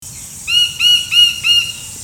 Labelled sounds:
Rufous Woodpecker (Micropternus brachyurus)
- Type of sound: call
- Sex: female
- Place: Yeoor hills, Thane, Maharashtra, India
- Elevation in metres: 100
- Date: 2015-04-19 08:35